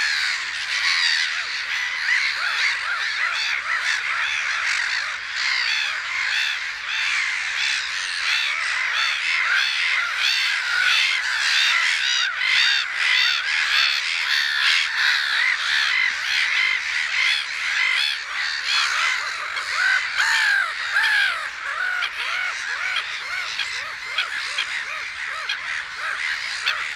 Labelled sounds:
Black-headed Gull (Chroicocephalus ridibundus)